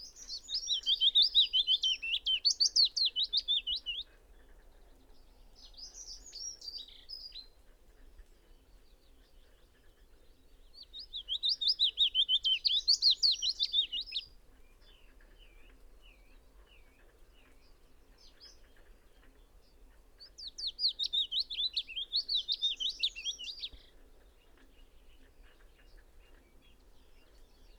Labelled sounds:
Willow Warbler (Phylloscopus trochilus)